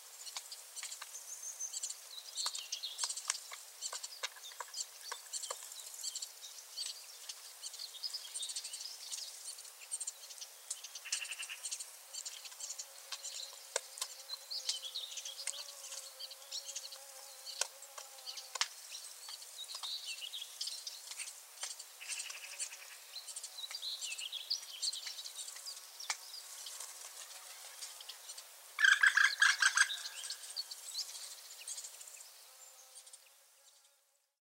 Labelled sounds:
Black Woodpecker (Dryocopus martius)
- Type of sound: call